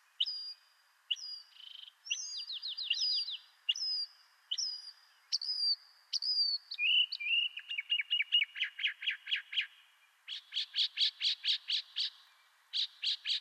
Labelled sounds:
Northern Mockingbird (Mimus polyglottos)
- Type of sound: song